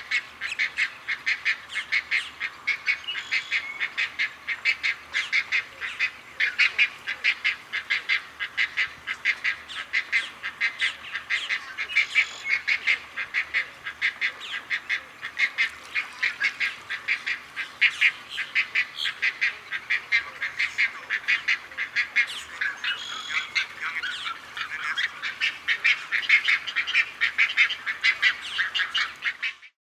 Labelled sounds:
Great Egret (Ardea alba)
- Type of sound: begging call